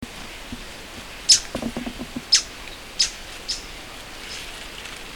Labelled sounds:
Saw-billed Hermit (Ramphodon naevius)
- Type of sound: call
- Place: Rancho Pica Pau, Ubatuba, SP, Brazil
- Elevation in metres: 21
- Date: 2010-07-03 11:41